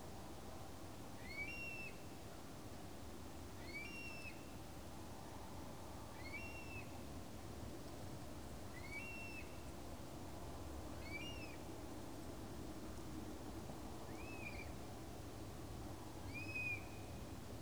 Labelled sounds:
Eurasian Stone-curlew (Burhinus oedicnemus)